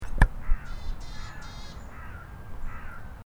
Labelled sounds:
Willow Tit (Poecile montanus)
- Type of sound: call
- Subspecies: kleinschmidti
- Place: Great Britain (near Carsington), Derbyshire, England, United Kingdom
- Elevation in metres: 200
- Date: 2019-12-04 12:00
- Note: Call from bird visiting feeder